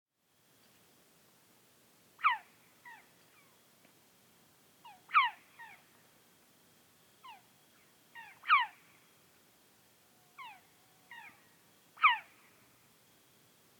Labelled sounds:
Australian Owlet-nightjar (Aegotheles cristatus)
- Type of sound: call
- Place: Paroo Darling National Park, New South Wales, Australia
- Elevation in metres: 120
- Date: 2019-08-30 23:30
- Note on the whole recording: Several birds calling. Variety of calls including some rasping and squeals toward the end of cut